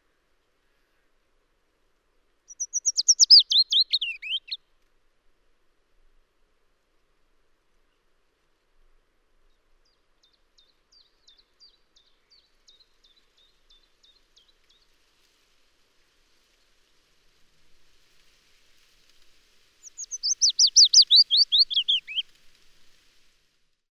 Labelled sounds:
Willow Warbler (Phylloscopus trochilus)